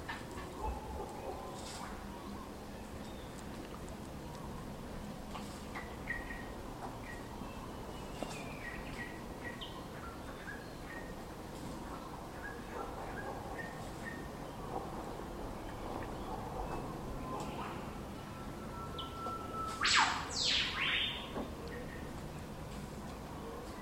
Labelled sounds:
Eastern Whipbird (Psophodes olivaceus)